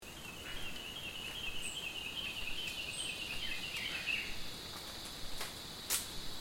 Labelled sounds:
Grey Longbill (Macrosphenus concolor)
- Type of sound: song
- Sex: male
- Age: adult
- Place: Lobeke National park, in the trail to Gran savanna, Cameroon
- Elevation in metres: 440
- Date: 2019-03-14 11:00
- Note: Same male as XC506082, but some minutes later